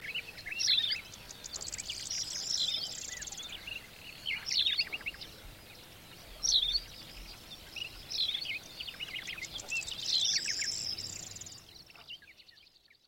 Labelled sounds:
Tawny Pipit (Anthus campestris)
- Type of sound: song
- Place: Réserve Naturelle des Coussouls de Crau, Saint Martin de Crau, Provence, France
- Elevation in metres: 20
- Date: 2017-06-02 06:30